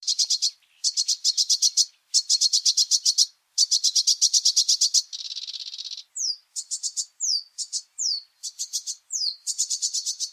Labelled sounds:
Sedge Warbler (Acrocephalus schoenobaenus)
- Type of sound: song
- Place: Cherwell (near Oddington), Oxfordshire, England, United Kingdom
- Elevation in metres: 60
- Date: 2014-05-31 15:30